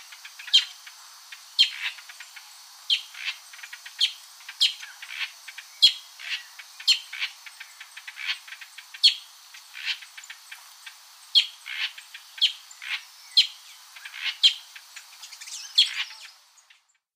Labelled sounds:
Brazilian Tanager (Ramphocelus bresilia)
- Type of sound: call
- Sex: male
- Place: Reserva Ecológica de Guapi Açu (REGUA), RJ, Brazil
- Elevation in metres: 30
- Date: 2015-10-12 10:30
- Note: immature male